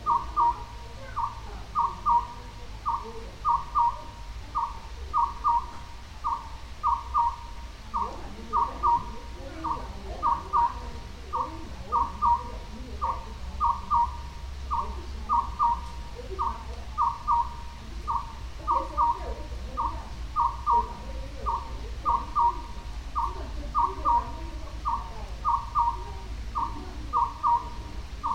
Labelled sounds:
Oriental Scops Owl (Otus sunia)
- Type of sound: song